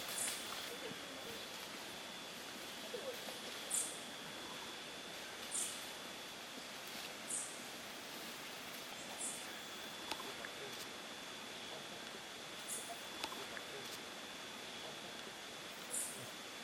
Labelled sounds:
Black-faced Dacnis (Dacnis lineata)
- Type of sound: call
- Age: adult
- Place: Feliz Natal, Fazenda Bahia, Mato Grosso, Brazil
- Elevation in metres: 360
- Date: 2023-02-22 10:20
- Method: in the hand